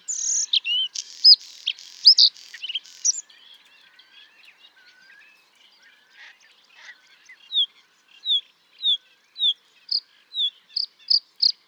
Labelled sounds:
Bluethroat (Luscinia svecica)
- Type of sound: song